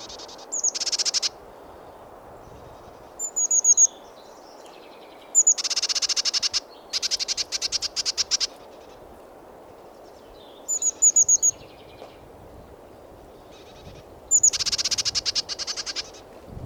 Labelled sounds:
Bridled Titmouse (Baeolophus wollweberi)
- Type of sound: call